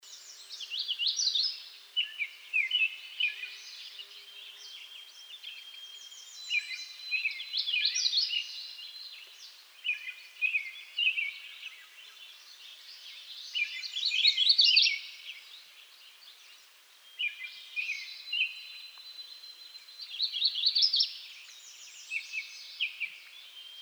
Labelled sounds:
Magnolia Warbler (Setophaga magnolia)
- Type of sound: song
- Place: Luyben Mainline Access Road, Liard Highway, British Columbia, Canada
- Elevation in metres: 500
- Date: 2014-06-15 10:46